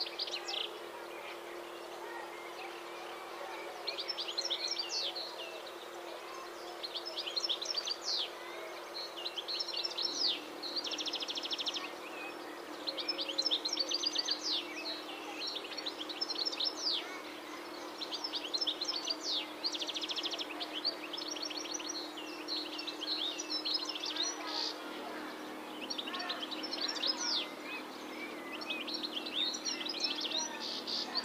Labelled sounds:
European Goldfinch (Carduelis carduelis)